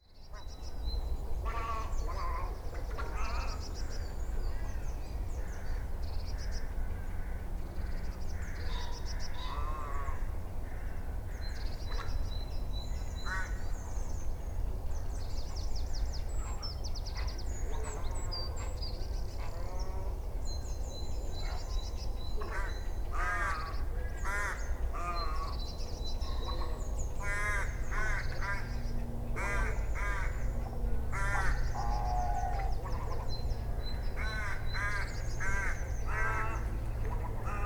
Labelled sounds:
Little Egret (Egretta garzetta)
- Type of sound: call
- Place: Powderham Castle, Devon, United Kingdom
- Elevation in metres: 3
- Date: 2012-04-13